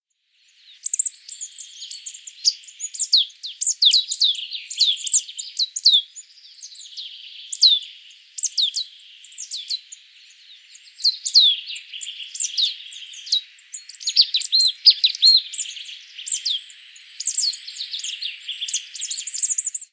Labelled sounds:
Marsh Tit (Poecile palustris)
- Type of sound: call
- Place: Waldkiesgrube Röst, Riesewohld, Dithmarschen, Schleswig-Holstein, Germany
- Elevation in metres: 40
- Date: 2012-03-19
- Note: in some shrubs in mixed forest besides a gravel pit